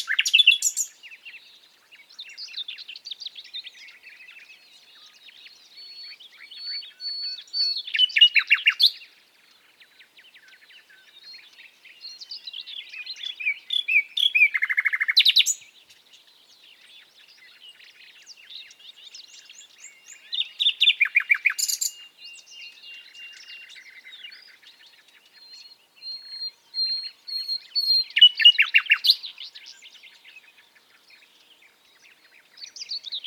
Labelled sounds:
Common Nightingale (Luscinia megarhynchos)
- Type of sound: song